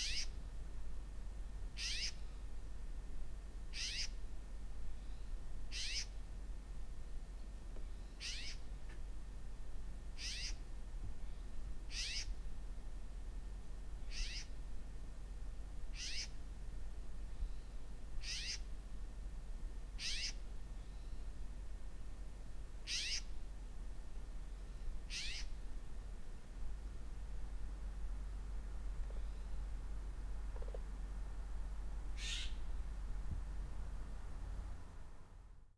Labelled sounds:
Woodhouse's Scrub Jay (Aphelocoma woodhouseii)
- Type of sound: call